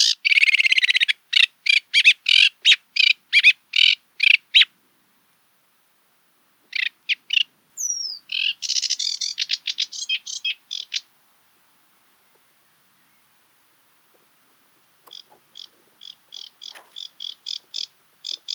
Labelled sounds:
Sedge Warbler (Acrocephalus schoenobaenus)
- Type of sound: song